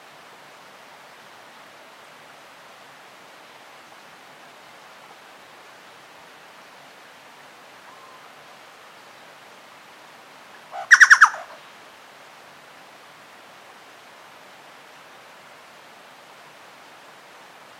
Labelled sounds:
Chucao Tapaculo (Scelorchilus rubecula)